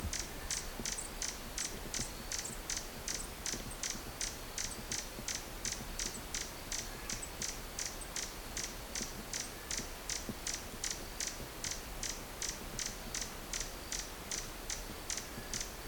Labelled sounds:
White-bellied Hummingbird (Elliotomyia chionogaster)
- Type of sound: call
- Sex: male
- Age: adult
- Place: Lagunillas (near Los Huesos), Cordillera, Departamento de Santa Cruz, Bolivia
- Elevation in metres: 1300
- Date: 2022-06-03 10:55